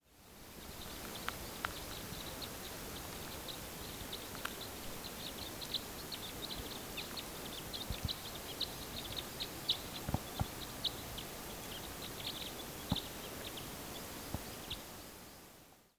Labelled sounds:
Red Crossbill (Loxia curvirostra)
- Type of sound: flight call
- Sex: female, male
- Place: Salto, Montalegre, Vila Real, Portugal
- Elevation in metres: 1100
- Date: 2021-01-13 16:00